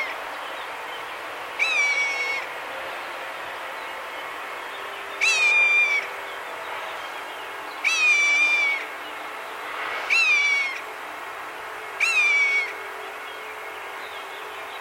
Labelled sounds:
Common Buzzard (Buteo buteo)
- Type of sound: call